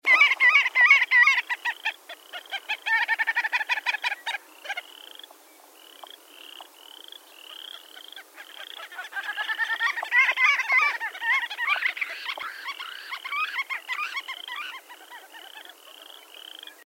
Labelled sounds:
Marbled Godwit (Limosa fedoa)
- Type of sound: call
- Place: Kenmare, ND, United States
- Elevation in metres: 600
- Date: 2007-05-26